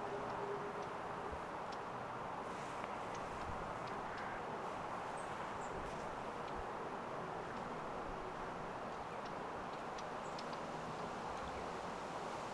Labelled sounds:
Long-tailed Tit (Aegithalos caudatus)